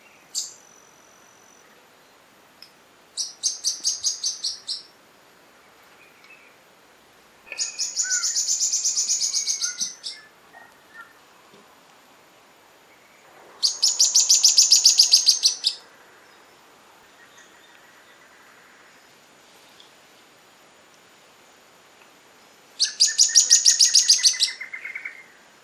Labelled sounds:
Streaked Xenops (Xenops rutilans)
- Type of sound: song
- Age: adult
- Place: Santa Rita do Novo Destino, Goiás, Chácara Jayrson, Brazil
- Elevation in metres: 500
- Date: 2020-01-23 9:39